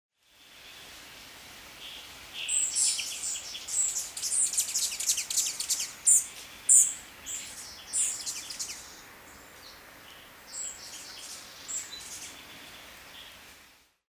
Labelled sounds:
Allen's Hummingbird (Selasphorus sasin)
- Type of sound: flight call
- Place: San Diego Botanical Gardens (near Encinitas), San Diego County, California, United States
- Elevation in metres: 80
- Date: 2017-01-14 09:34